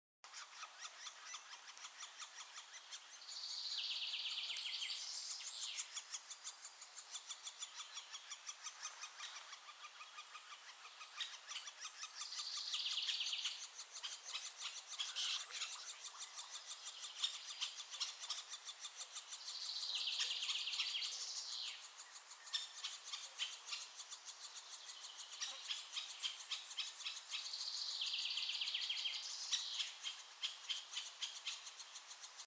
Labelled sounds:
Middle Spotted Woodpecker (Dendrocoptes medius)
- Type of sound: call
- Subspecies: medius
- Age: nestling
- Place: Natolin, Poland
- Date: 2005-06-04 13:00
- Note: call of nestlings from hollow and old one in presence of human